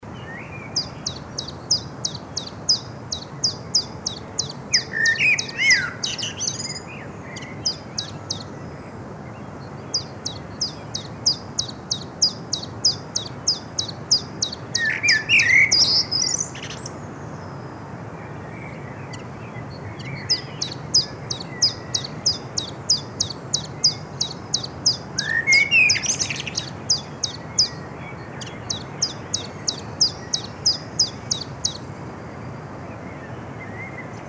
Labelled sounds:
Common Chiffchaff (Phylloscopus collybita)
- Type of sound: song
- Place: Copenhagen, Denmark
- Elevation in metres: 5
- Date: 1982-05-05